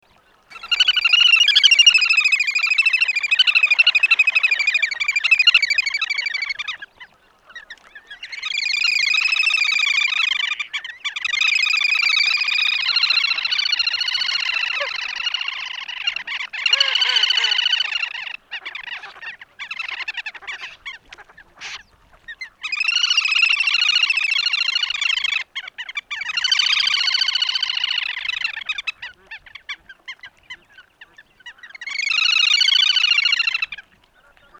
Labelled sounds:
Little Grebe (Tachybaptus ruficollis)
- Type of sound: song
- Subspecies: capensis
- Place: Dinsho wetlands, Ethiopia
- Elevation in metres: 3000
- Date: 2014-12-31 17:00
- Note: songs from a pair of birds on a small wetland, in response to playback